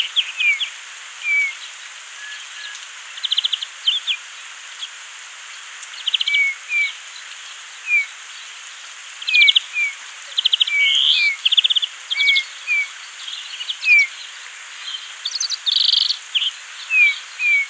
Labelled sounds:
Eurasian Bullfinch (Pyrrhula pyrrhula)
- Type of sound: song